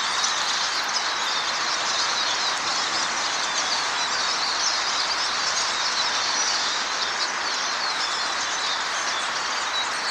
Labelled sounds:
Eurasian Siskin (Spinus spinus)
- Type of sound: call